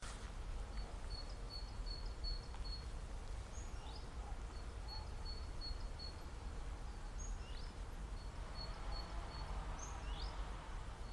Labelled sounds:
Great Tit (Parus major)
- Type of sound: song
- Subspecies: major
- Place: Gmina Kęty (near Kęty), Powiat oświęcimski, Małopolskie, Poland
- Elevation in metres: 280
- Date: 2022-02-03 14:40